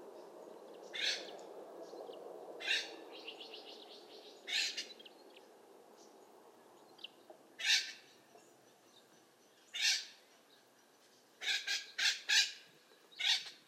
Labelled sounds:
Acorn Woodpecker (Melanerpes formicivorus)
- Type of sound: call